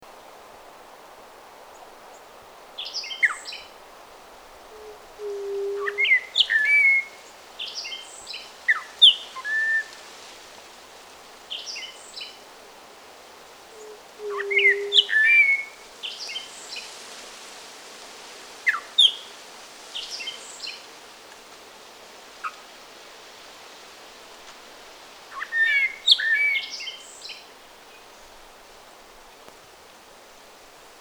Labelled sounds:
Blue Mockingbird (Melanotis caerulescens)
- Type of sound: song
- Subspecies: caerulescens
- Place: NE slope Volcan de Fuego, Jalisco, Mexico
- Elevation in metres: 2000
- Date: 2015-04-06 15:55